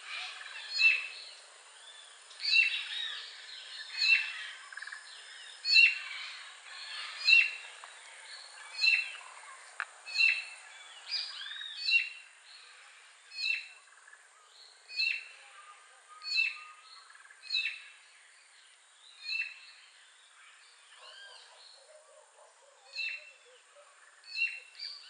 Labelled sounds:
Hauxwell's Thrush (Turdus hauxwelli)
- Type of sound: song